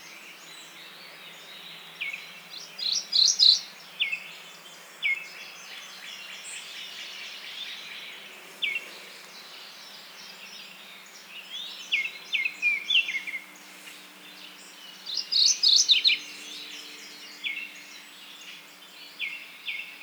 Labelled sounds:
Mourning Warbler (Geothlypis philadelphia)